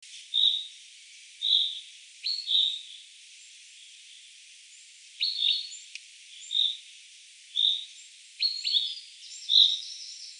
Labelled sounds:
Common Chaffinch (Fringilla coelebs)
- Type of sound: call, song
- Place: Fischach (near Augsburg), Schwaben, Bayern, Germany
- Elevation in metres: 500
- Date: 2016-06-27 20:30
- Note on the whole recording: "..rain call" -- in mixed forest --sound was trapped .(hab.2b) ...vielen dank an 'katha u. ihren freund max', die meinen recorder vorort brachten!